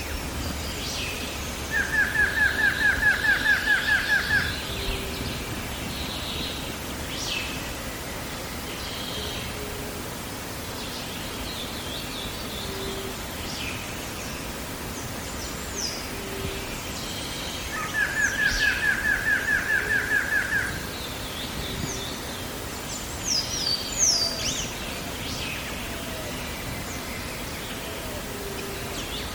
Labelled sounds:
Variable Antshrike (Thamnophilus caerulescens)
- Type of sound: song